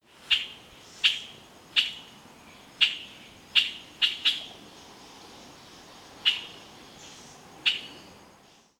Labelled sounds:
Puff-throated Bulbul (Alophoixus pallidus)
- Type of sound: call
- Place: Doi Ang Khang, North Western Thailand, Thailand
- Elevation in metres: 1400
- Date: 2011-12-16 06:00